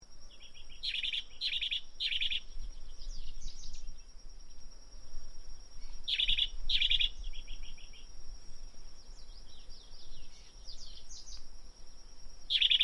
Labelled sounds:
Woodpecker Finch (Camarhynchus pallidus)
- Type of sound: song
- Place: Los Gemelos, Santa Cruz, Galapagos, Ecuador
- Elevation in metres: 605
- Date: 2011-04-02 08:11
- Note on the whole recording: a more extended cut of song strophes - unsure if this is same individual as XC105778; I need to check notes